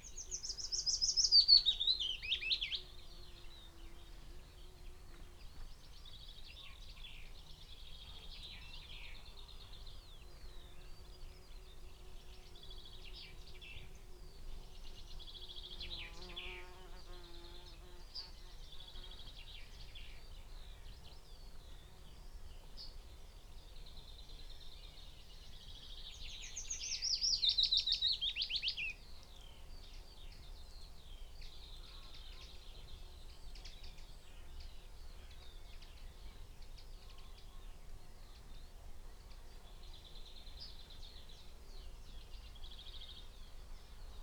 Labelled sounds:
Willow Warbler (Phylloscopus trochilus)